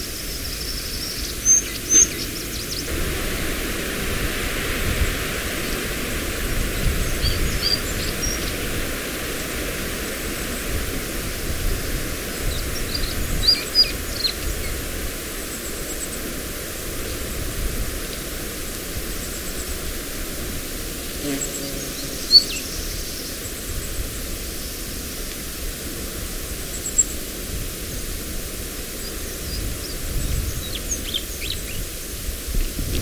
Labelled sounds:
White-throated Redstart (Phoenicurus schisticeps)
- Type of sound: song